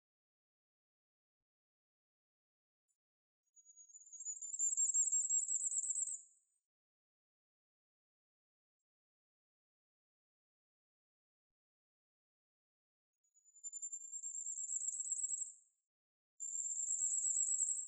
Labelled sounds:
Common Firecrest (Regulus ignicapilla)
- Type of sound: song
- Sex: male
- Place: Selva de Oza, Huesca, Aragon, Spain
- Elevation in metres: 1200
- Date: 2019-04-21 16:00